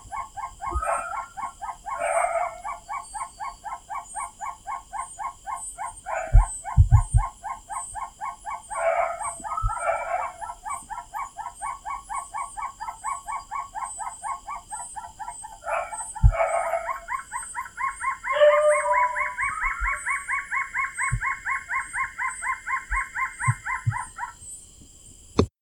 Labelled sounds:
Speckled Boobook (Ninox punctulata)
- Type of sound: song